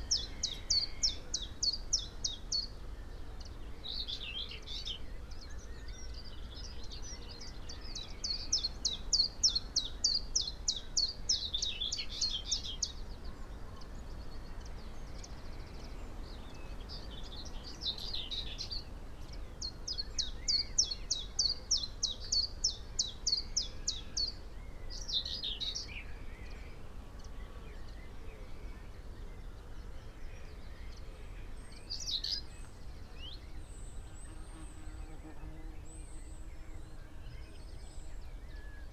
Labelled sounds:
Common Chiffchaff (Phylloscopus collybita)